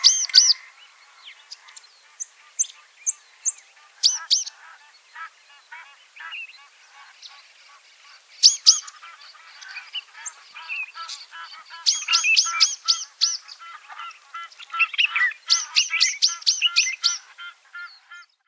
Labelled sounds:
Levaillant's Cisticola (Cisticola tinniens)
- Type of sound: call
- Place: Bothaville, Lejweleputswa, Free State, South Africa
- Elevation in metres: 1300
- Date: 2019-06-04 07:30